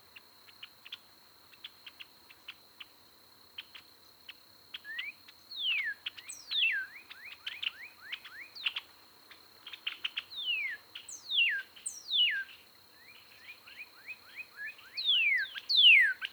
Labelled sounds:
Northern Cardinal (Cardinalis cardinalis)